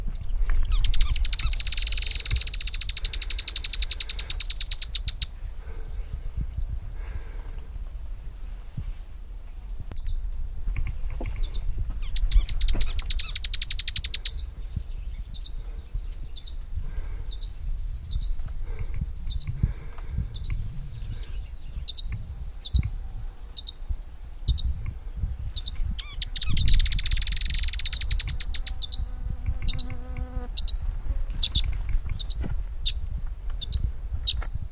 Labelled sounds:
Great Spinetail (Synallaxis hypochondriaca)
- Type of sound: call, song
- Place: Near San Marcos, Cajamarca, Peru
- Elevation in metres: 2500
- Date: 2006-10-05 10:00
- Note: Possibly after playback (of its own song)